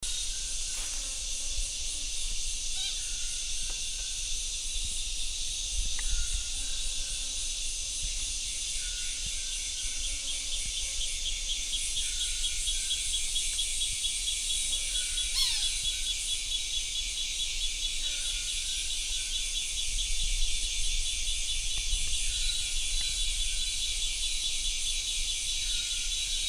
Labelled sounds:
Rufous-winged Woodpecker (Piculus simplex)
- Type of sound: call
- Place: El Chorogo, Puerto Armuelles, Chiriquí, Panama
- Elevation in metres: 300
- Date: 2010-02-16
- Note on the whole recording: Female. Soft call